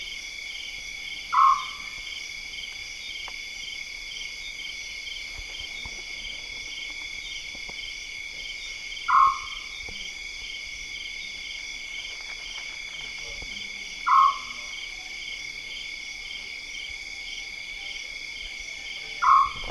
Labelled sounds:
African Scops Owl (Otus senegalensis)
- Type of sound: song
- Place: Bruce-Miller Farm, Choma, Southern, Zambia
- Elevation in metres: 1200
- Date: 2014-03-16 18:00